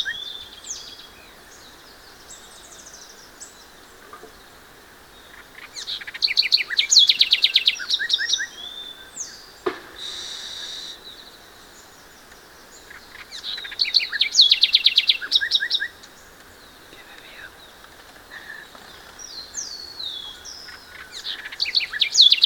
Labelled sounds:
House Wren (Troglodytes aedon)
- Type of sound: song